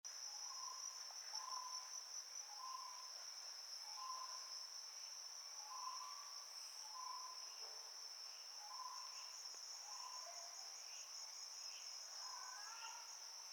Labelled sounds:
Starred Wood Quail (Odontophorus stellatus)
- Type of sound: song
- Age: adult
- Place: Sadiri Lodge, Bolivia
- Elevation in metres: 900
- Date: 2023-11-04 18:45
- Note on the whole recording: different from recorded earlier; not seen; interval shortened at 0:41; more than one individual/pair